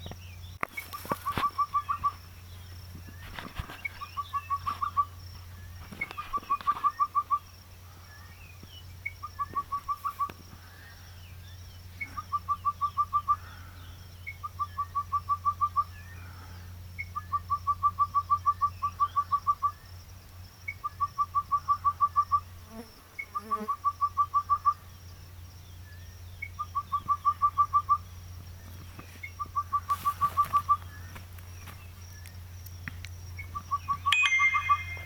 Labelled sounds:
Olive Bushshrike (Chlorophoneus olivaceus)
- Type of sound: song